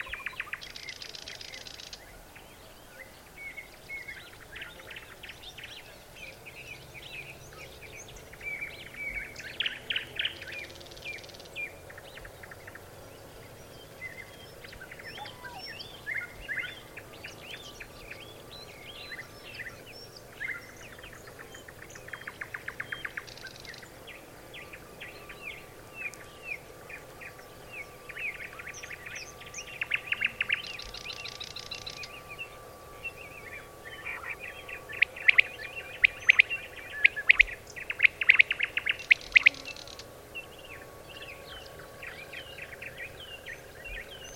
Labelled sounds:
Common Quail (Coturnix coturnix)
- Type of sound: song